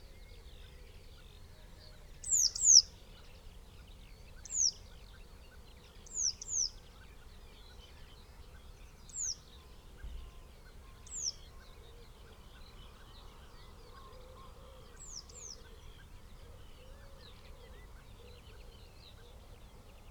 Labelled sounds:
Western Yellow Wagtail (Motacilla flava)
- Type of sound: call
- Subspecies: flavissima
- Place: Ryedale District, (near Helperthorpe), North Yorkshire, England, United Kingdom
- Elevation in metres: 80
- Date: 2019-05-10 06:11
- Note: Yellow wagtail call ... not filtered ... pre-amped mics in a SASS ... background noise ... taken from extended recording